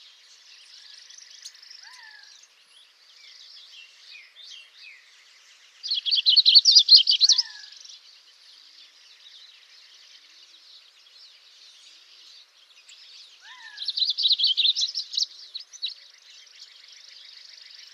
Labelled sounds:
Audubon's Warbler (Setophaga auduboni)